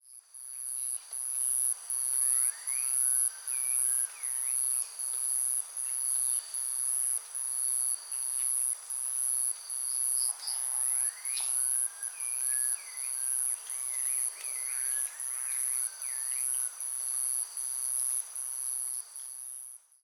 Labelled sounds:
Little Green Pigeon (Treron olax)
- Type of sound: song
- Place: Taman Botani Shah Alam, Selangor, Malaysia
- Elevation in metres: 50
- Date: 2023-01-24 10:30